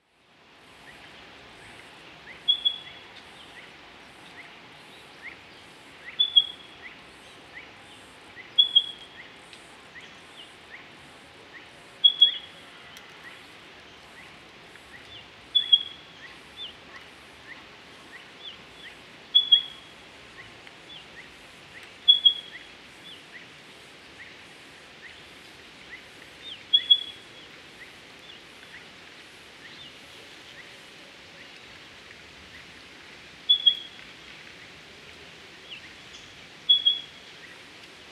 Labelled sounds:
Spotted Pardalote (Pardalotus punctatus)
- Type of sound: song
- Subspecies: punctatus
- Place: Coorongooba campground, Wollemi NP, New South Wales, Australia
- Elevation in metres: 280
- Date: 2019-03-04 09:00